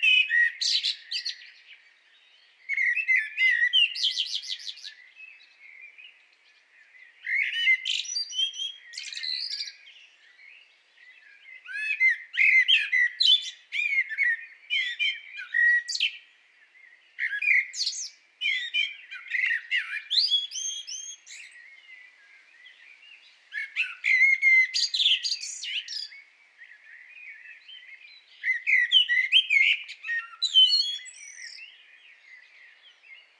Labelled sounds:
Common Blackbird (Turdus merula)
- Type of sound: song